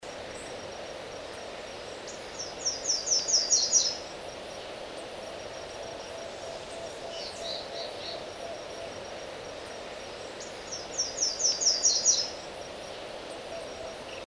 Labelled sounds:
Slate-throated Whitestart (Myioborus miniatus)
- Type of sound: song
- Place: Pava Negra Nature Reserve - Florencia, Caquetá., Colombia
- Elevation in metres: 1400
- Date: 2021-12-30 14:00